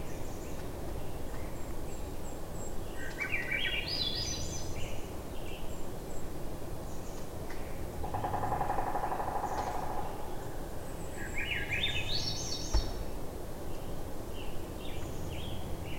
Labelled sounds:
Swainson's Thrush (Catharus ustulatus)
- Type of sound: song